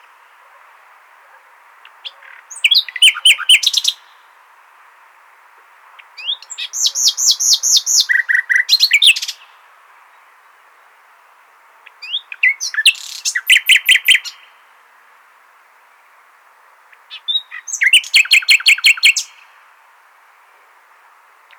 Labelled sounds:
Common Nightingale (Luscinia megarhynchos)
- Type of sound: song